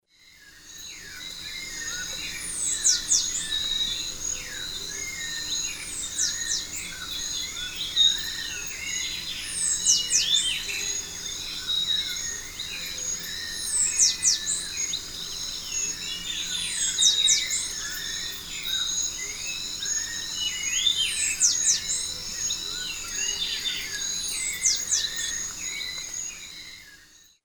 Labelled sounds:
Black-capped Sparrow (Arremon abeillei)
- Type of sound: song
- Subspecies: abeillei
- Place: Guayas: Cerro Blanco, Ecuador
- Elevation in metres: 50